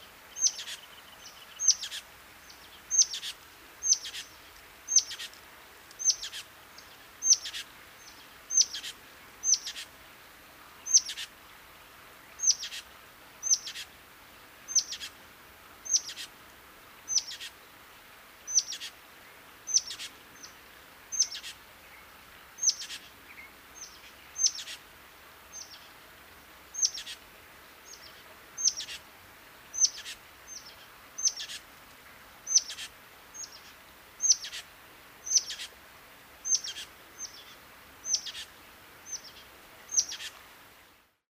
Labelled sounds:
Oak Titmouse (Baeolophus inornatus)
- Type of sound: call